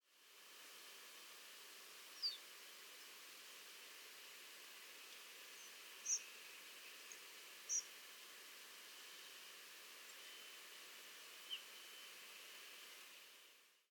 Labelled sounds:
Ortolan Bunting (Emberiza hortulana)
- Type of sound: nocturnal flight call, tslew + plik
- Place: Bardanac (near Pessac), Gironde, Nouvelle-Aquitaine, France
- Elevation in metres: 30
- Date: 2022-09-16 02:00